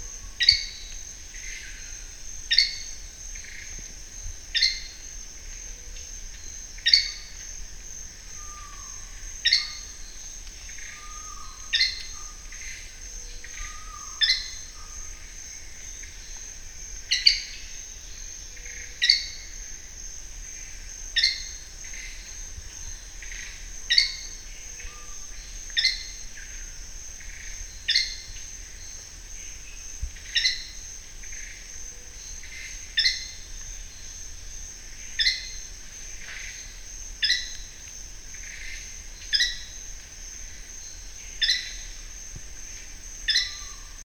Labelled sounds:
White-bellied Tody-Tyrant (Hemitriccus griseipectus)
- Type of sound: song